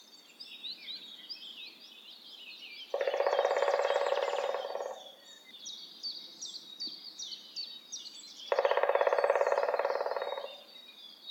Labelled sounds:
Black Woodpecker (Dryocopus martius)
- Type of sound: drumming
- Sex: male
- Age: adult
- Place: Rödental, Oberfranken, Bayern, Germany
- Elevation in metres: 320
- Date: 2022-04-15 09:30